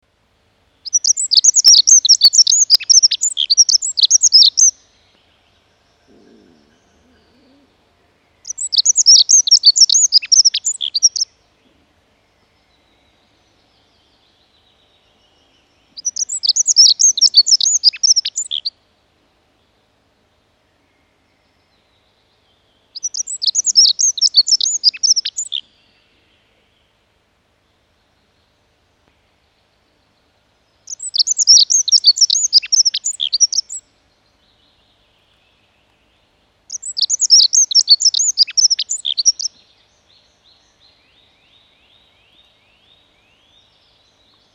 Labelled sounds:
Dunnock (Prunella modularis)
- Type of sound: song
- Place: Paistjärvi, Heinola, Finland
- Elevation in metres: 130
- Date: 1987-05-21